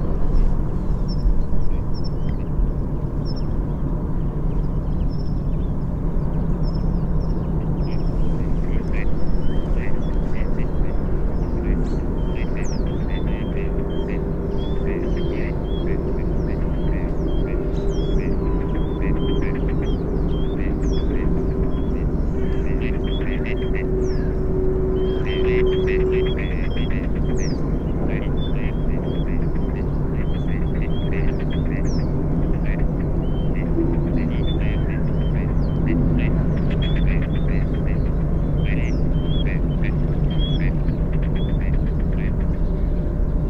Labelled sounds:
Gadwall (Mareca strepera)